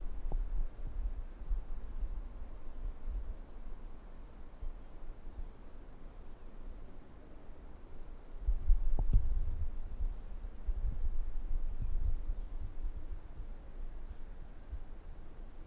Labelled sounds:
Grey-browed Brushfinch (Arremon assimilis)
- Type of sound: call
- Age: adult
- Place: Cerros de Torca, Floresta de la sabana, La Calera, Cundinamarca, Colombia
- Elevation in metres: 3100
- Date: 2018-06-05 10:48
- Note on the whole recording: A female was seen in companion of a pre-juvenile